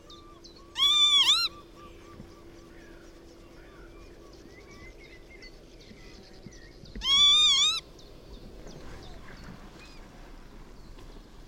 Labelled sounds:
Northern Lapwing (Vanellus vanellus)
- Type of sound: alarm call
- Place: Elleholm, Ekholmen, Blekinge, Sweden
- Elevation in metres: 0
- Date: 2023-06-18 18:25